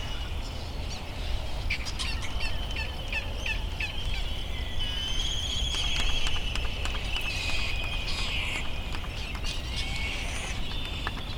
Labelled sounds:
Laysan Albatross (Phoebastria immutabilis)